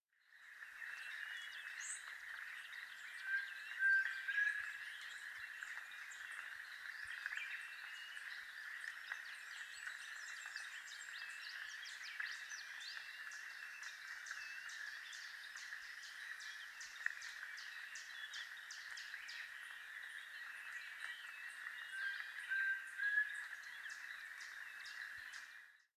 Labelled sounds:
Rusty-tinged Antpitta (Grallaria przewalskii)
- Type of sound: song
- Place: Abra Patricia road, San Martín, Peru
- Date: 2008-01-05 06:50
- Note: ID certainty 100%. (Archiv. tape 526 side A track 82 seq. A)